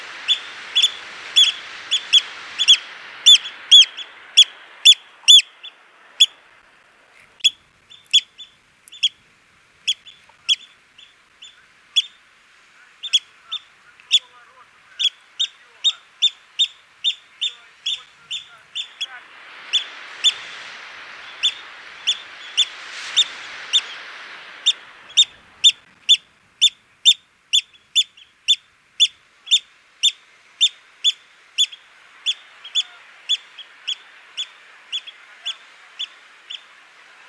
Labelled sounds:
Eurasian Oystercatcher (Haematopus ostralegus)
- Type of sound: alarm call
- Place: Gridino, Kemsky District, Kareliya Republits, Russian Federation
- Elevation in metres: 0
- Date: 2019-07-09 15:20
- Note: 2 birds with not flying young; windy day on the sea coast